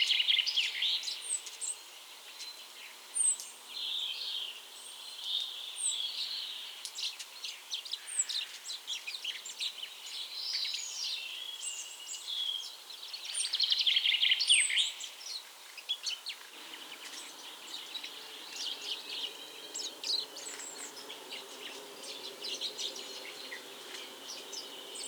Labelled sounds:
European Robin (Erithacus rubecula)
- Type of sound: subsong